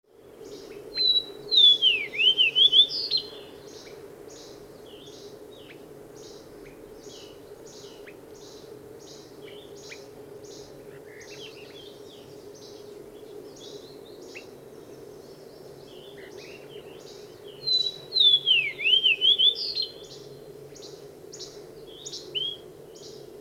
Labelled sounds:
Sooty Fox Sparrow (Passerella unalaschcensis)
- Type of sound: song
- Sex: male
- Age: adult
- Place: Vancouver Island (near Port Hardy), Mount Waddington, British Columbia, Canada
- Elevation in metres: 10
- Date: 2003-06-09 06:00
- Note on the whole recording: One sennheiser mic. with Marantz recorder